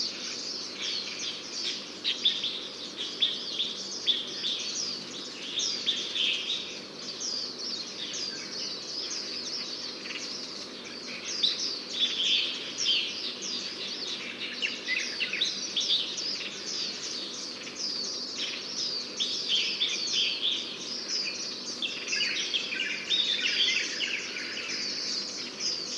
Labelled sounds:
Light-vented Bulbul (Pycnonotus sinensis)